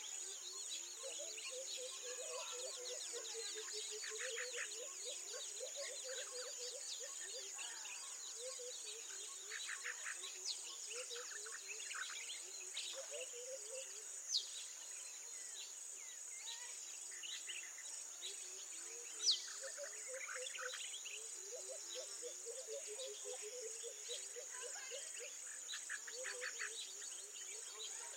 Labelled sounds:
Blue-headed Coucal (Centropus monachus)
- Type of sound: song
- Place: Abrafo Forest, Ghana
- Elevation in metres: 170
- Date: 2022-12-31 07:00